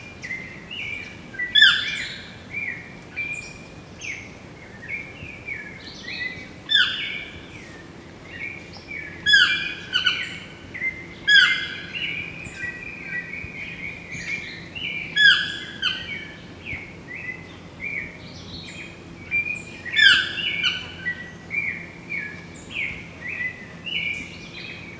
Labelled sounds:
Yellow-throated Toucan (Ramphastos ambiguus)
- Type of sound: call
- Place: Gamboa, Colon, Panama
- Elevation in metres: 50
- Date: 2022-03-13 11:35